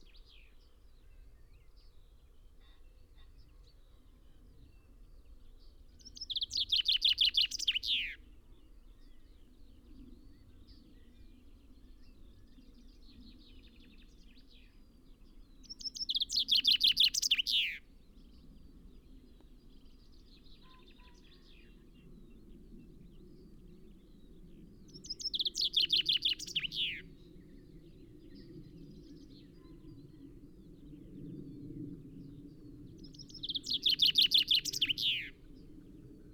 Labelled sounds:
Common Chaffinch (Fringilla coelebs)